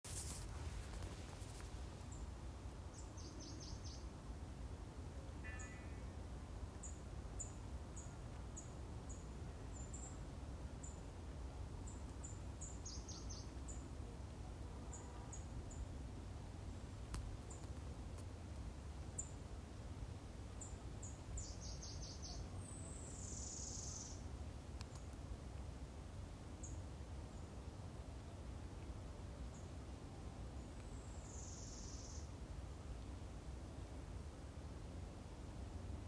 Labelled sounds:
Buff-barred Warbler (Phylloscopus pulcher)
- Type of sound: call, song
- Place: Baihexi, Dali, Yunnan, China
- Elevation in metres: 2400
- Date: 2021-10-30 10:17